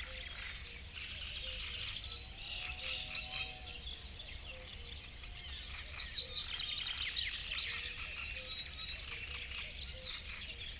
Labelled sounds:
Marsh Frog (Pelophylax ridibundus)
- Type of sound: advertisement call